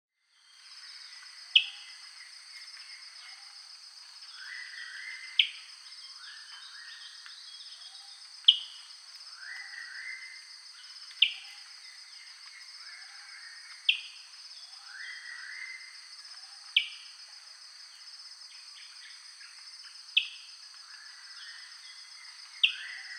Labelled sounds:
Cryptic Honeyeater (Microptilotis imitatrix)
- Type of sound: call
- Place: Julatten, Mareeba Shire, Queensland, Australia
- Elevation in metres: 460
- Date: 2020-01-14 16:30
- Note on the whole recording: Typical 'plik' calls